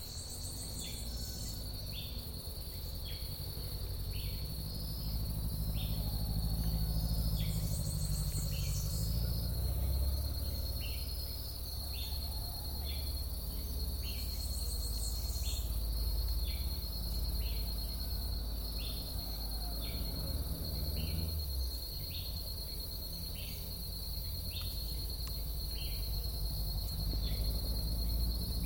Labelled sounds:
Ruby-crowned Tanager (Tachyphonus coronatus)
- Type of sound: song